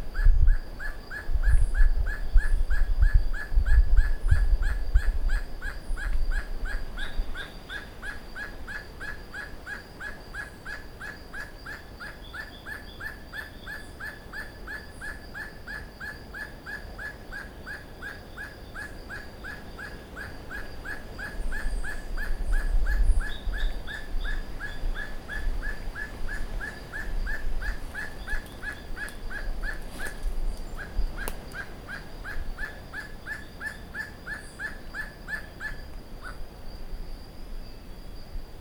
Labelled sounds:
Blue-throated Toucanet (Aulacorhynchus caeruleogularis)
- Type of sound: song